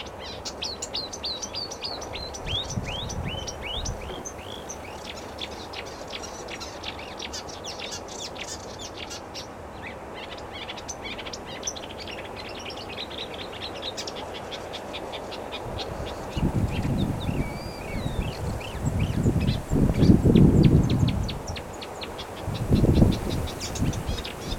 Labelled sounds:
Marsh Warbler (Acrocephalus palustris)
- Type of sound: song